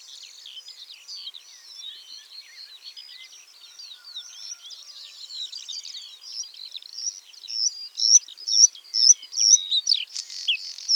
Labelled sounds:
Bluethroat (Luscinia svecica)
- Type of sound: song